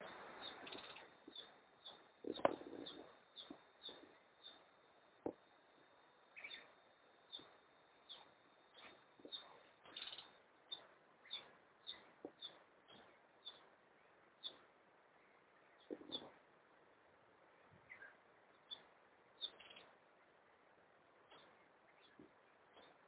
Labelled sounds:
Mugimaki Flycatcher (Ficedula mugimaki)
- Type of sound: alarm call, call
- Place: Wajima, Ishikawa, Japan
- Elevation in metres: 10
- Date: 2008-05-11 11:03
- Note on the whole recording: audio belonged to a feeble phonerecording of a mix of rattles, beeps and a little brown and orange bird sat on a branch near a puddle (a speck in the video) I had Mugimaki in my books for this day, didn't remember I had a video which seems to show it (albeit ever so vaguely)